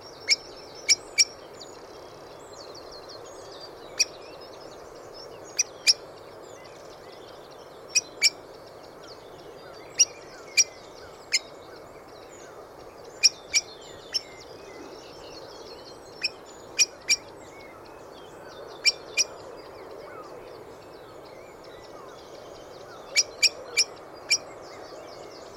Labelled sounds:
Common Blackbird (Turdus merula)
- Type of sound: alarm call